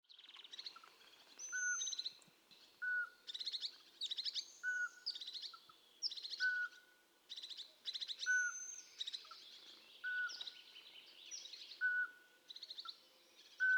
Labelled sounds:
Eurasian Pygmy Owl (Glaucidium passerinum)
- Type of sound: call, song
- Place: Tivedens National Park, Västergötland, Sweden
- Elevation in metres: 170
- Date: 2016-05-19 05:55